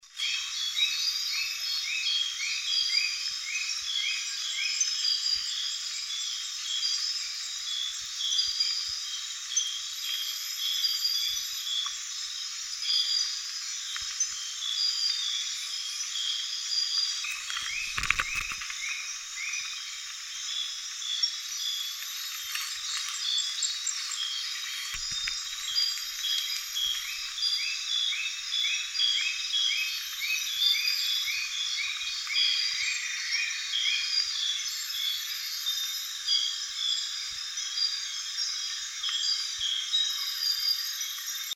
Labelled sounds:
Rusty-breasted Nunlet (Nonnula rubecula)
- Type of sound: song
- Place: Itaituba, Para, Brazil
- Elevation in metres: 70
- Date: 2012-09-28 06:30